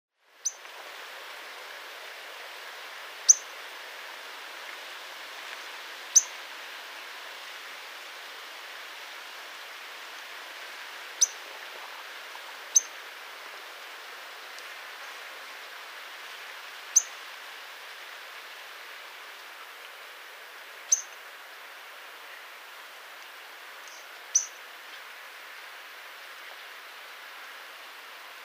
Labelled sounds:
Pyrrhuloxia (Cardinalis sinuatus)
- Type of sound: call
- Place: Cottonwood Campground, Big Bend NP, Brewster Co, Texas, United States
- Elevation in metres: 600
- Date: 2011-06-17 18:31